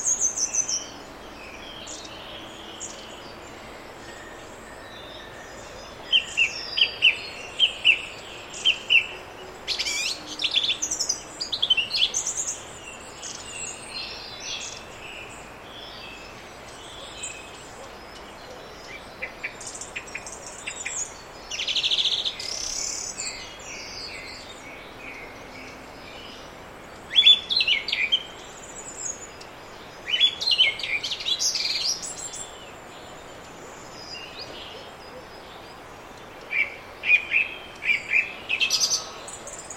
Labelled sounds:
Song Thrush (Turdus philomelos)
- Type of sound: song